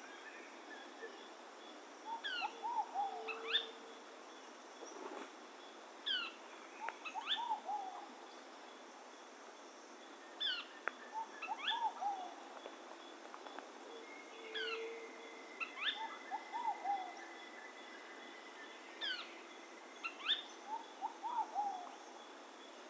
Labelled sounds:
Plain-crowned Spinetail (Synallaxis gujanensis)
- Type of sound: song